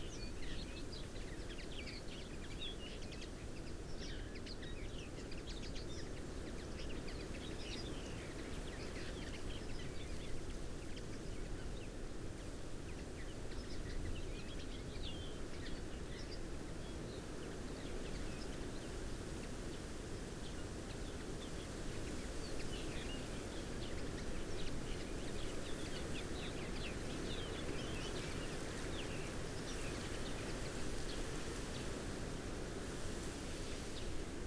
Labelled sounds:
Common Linnet (Linaria cannabina)